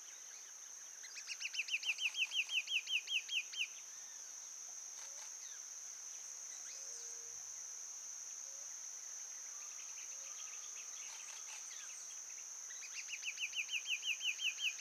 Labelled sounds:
Green-backed Becard (Pachyramphus viridis)